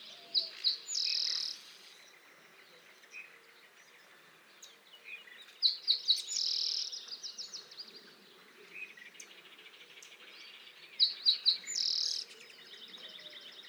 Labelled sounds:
Spotted Towhee (Pipilo maculatus)
- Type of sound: song